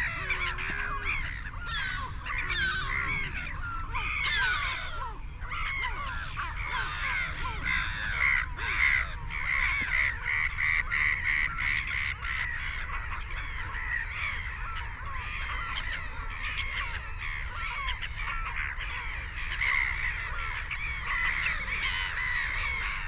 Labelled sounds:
Black-headed Gull (Chroicocephalus ridibundus)